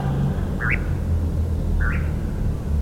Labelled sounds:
European Nightjar (Caprimulgus europaeus)
- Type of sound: nocturnal flight call
- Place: Ferrol (cerca de Narón), A Coruña, Galicia, Spain
- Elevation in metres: 10
- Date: 2021-07-10 01:30